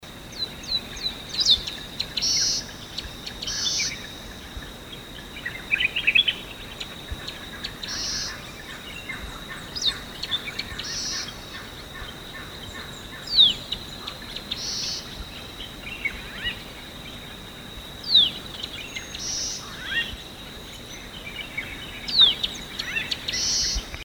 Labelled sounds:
Chirping Cisticola (Cisticola pipiens)
- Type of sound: song
- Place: Drotsky's Cabins, Shakawe, Ngamiland North, North West, Botswana
- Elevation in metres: 1000
- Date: 2013-11-09 06:30